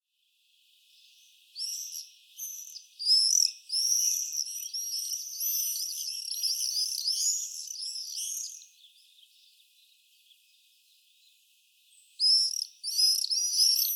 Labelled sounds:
Common Swift (Apus apus)
- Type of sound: flight call
- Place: Dom Bardowick, Lüneburg, Lower Saxony, Germany
- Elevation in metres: 10
- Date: 2013-06-17 11:16
- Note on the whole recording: Swifts nesting in the church towers and flying around them. Lower frequencies filtererd out, therefore S. atricapilla sounds strange